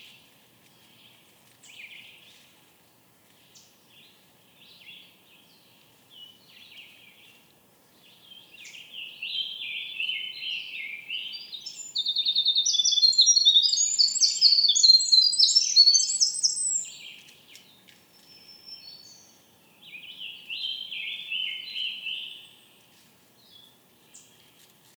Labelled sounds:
Winter Wren (Troglodytes hiemalis)
- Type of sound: song